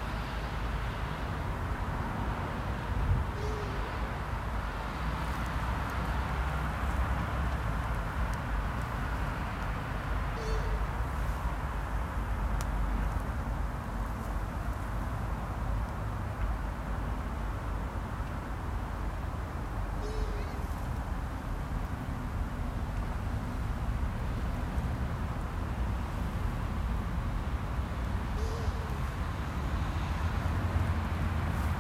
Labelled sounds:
Long-eared Owl (Asio otus)
- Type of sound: song